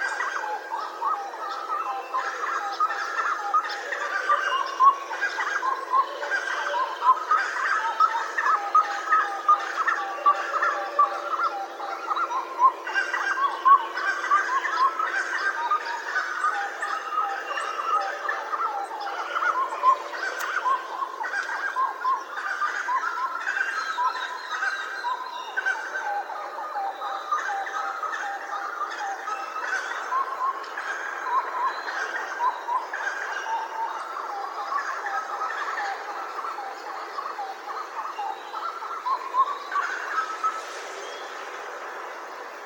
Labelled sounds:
Grey-cowled Wood Rail (Aramides cajaneus)
- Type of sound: song